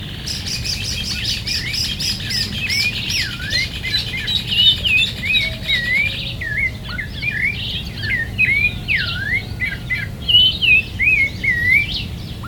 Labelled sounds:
Rufous-bellied Thrush (Turdus rufiventris)
- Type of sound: song
- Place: Victoria, Entre Ríos, Argentina
- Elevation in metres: 10
- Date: 2019-12-03 07:00